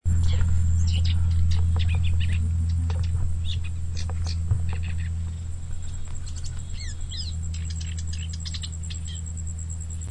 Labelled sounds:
Manchurian Reed Warbler (Acrocephalus tangorum)
- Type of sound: song
- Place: Tambon Kui Nuea, Amphoe Kui Buri, Chang Wat Prachuap Khiri Khan, Thailand
- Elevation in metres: 0
- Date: 2018-04-16 10:30